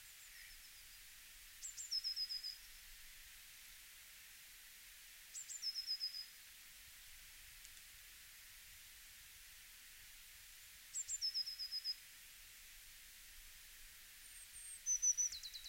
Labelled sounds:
Eurasian Blue Tit (Cyanistes caeruleus)
- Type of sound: song